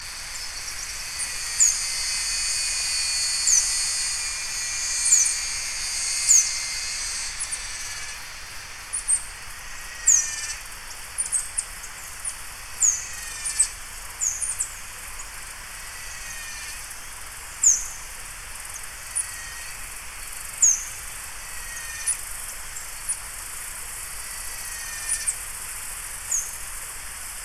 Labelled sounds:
Gilt-edged Tanager (Tangara cyanoventris)
- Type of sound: call
- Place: Boa Nova humid area, Bahia, Brazil
- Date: 2004-02-04 16:00
- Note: ID certainty 100%. (Archiv. tape 307 side A track 15 seq. A)